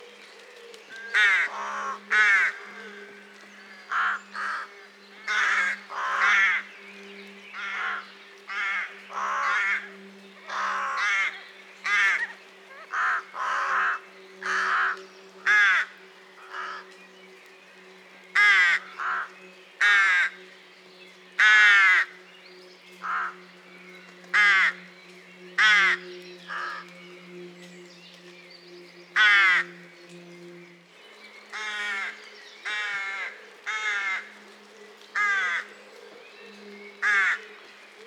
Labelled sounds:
Rook (Corvus frugilegus)
- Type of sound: call, song, various calls on nest
- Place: Montmorillon, Vienne, Nouvelle-Aquitaine, France
- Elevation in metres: 100
- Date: 2022-04-24 19:00